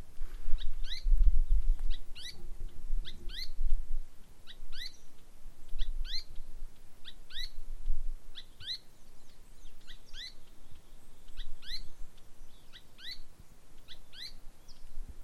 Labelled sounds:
Azara's Spinetail (Synallaxis azarae)
- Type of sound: call